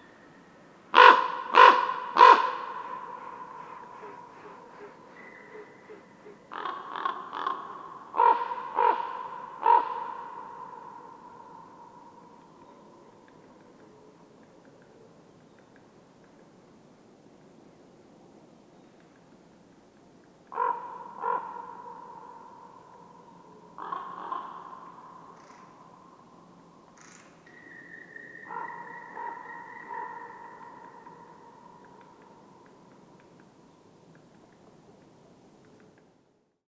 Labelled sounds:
Northern Raven (Corvus corax)